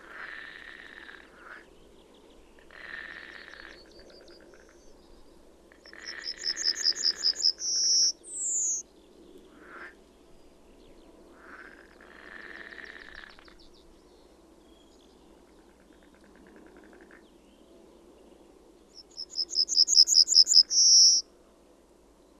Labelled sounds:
Yellowhammer (Emberiza citrinella)
- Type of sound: song